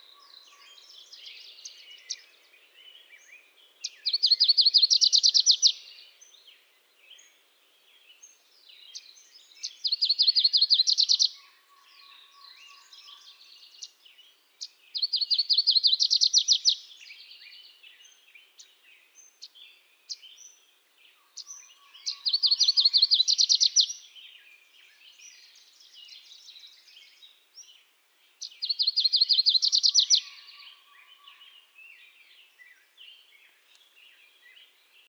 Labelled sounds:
Grace's Warbler (Setophaga graciae)